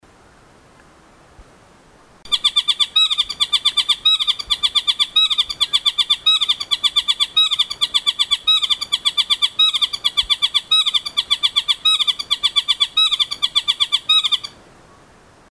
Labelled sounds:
North Island Saddleback (Philesturnus rufusater)
- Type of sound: song
- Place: Tiritiri Matangi Island, New Zealand
- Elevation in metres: 60
- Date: 2012-11-08 19:29